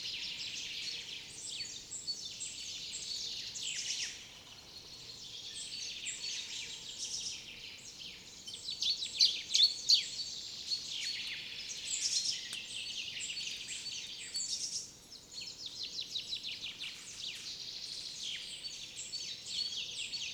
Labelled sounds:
Common Chiffchaff (Phylloscopus collybita)
- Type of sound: song